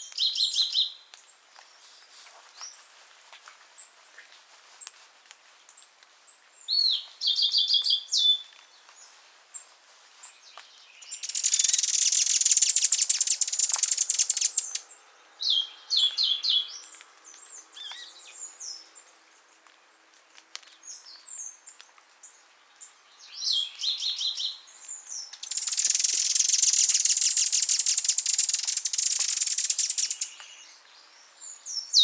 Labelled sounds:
Superciliaried Hemispingus (Thlypopsis superciliaris)
- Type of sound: song